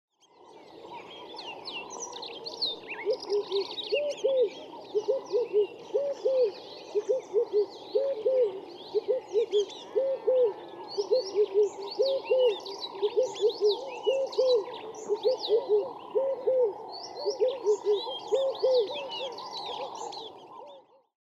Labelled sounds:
Red-eyed Dove (Streptopelia semitorquata)
- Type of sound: song
- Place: South of Swellendam, Western Cape, South Africa
- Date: 2017-09-27 07:00